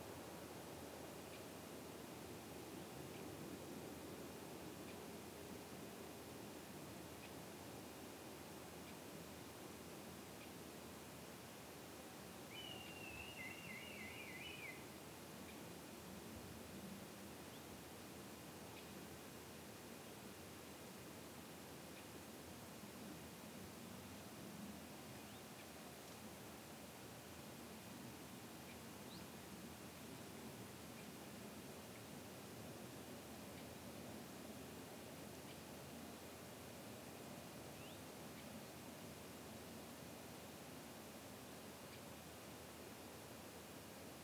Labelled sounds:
Red Kite (Milvus milvus)
- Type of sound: call